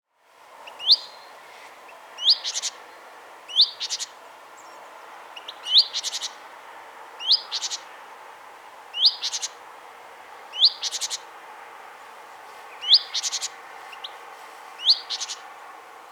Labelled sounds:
Great Tit (Parus major)
- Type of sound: aberrant, alarm call
- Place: Cordes-sur-Ciel, Tarn, Occitanie, France
- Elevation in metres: 280
- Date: 2022-01-30 17:00
- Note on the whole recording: High-pass filtered. sd702 + pro mini parabolic + pluggy em172